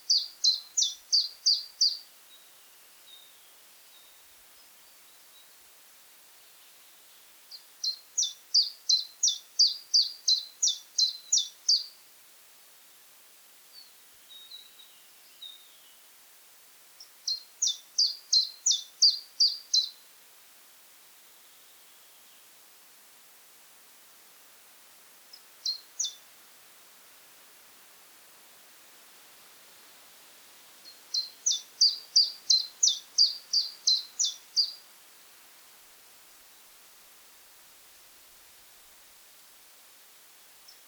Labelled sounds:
Common Chiffchaff (Phylloscopus collybita)
- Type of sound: call